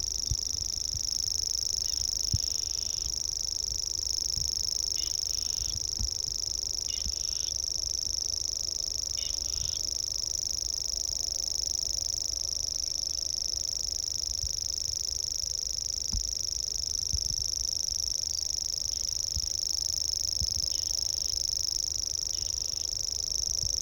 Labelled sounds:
Common Grasshopper Warbler (Locustella naevia)
- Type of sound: song